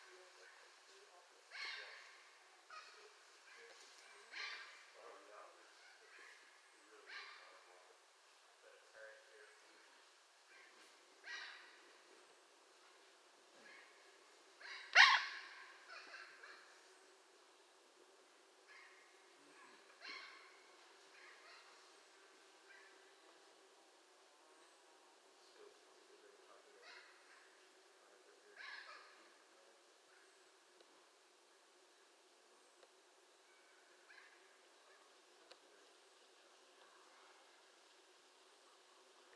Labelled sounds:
Thick-billed Parrot (Rhynchopsitta pachyrhyncha)
- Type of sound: call